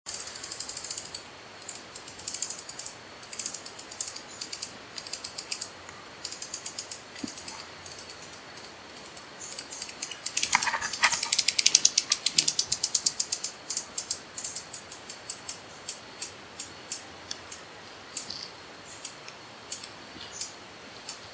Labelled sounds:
Fork-tailed Woodnymph (Thalurania furcata)
- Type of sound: song
- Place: Santa Rita do Novo Destino, Goiás, Chácara Jayrson, Brazil
- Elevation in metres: 500
- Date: 2018-06-29 6:50